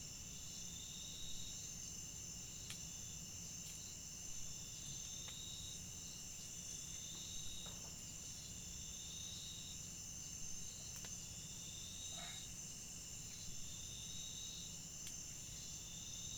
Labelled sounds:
Common Potoo (Nyctibius griseus)
- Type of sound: song